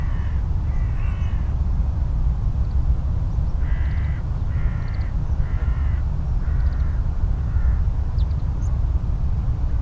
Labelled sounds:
Lapland Longspur (Calcarius lapponicus)
- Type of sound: flight call
- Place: 's-Hertogenbosch, 's-Hertogenbosch, Noord-Brabant, Netherlands
- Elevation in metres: 0
- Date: 2020-10-09 09:32